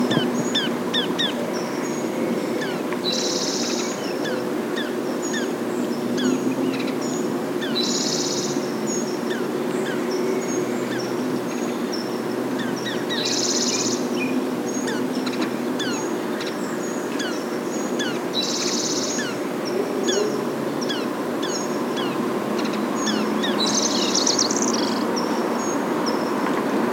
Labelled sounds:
Rufous-crowned Sparrow (Aimophila ruficeps)
- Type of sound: song
- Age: adult
- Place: East Loma Alta Drive, Altadena, Los Angeles County, California, United States
- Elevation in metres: 460
- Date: 2020-06-05 17:32
- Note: Songs recorded in a small patch of chaparral in an area surrounded by houses. Equipment: Sony PCM-M10, Sennheiser ME62, and a Telinga 22 inch parabola hand-held